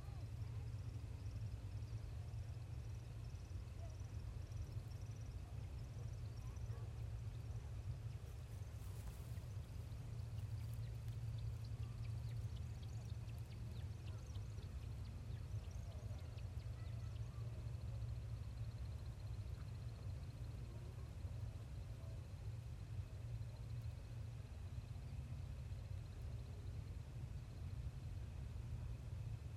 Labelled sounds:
American Woodcock (Scolopax minor)